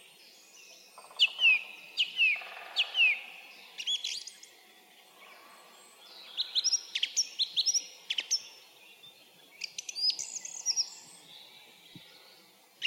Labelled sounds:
Song Thrush (Turdus philomelos)
- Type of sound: call